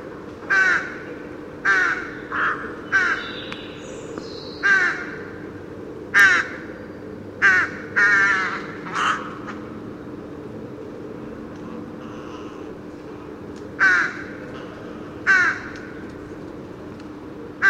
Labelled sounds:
Rook (Corvus frugilegus)